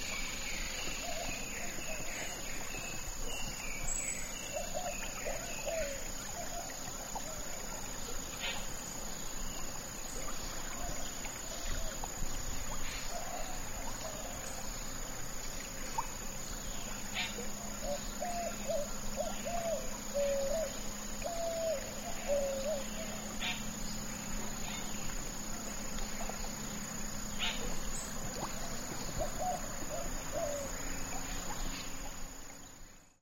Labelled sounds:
White-winged Dove (Zenaida asiatica)